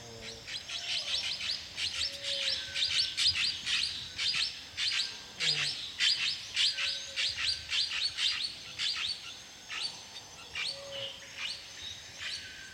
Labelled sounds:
Blue-headed Parrot (Pionus menstruus)
- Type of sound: flight call
- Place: Roura, Arrondissement of Cayenne, French Guiana
- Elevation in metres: 320
- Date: 2022-11-09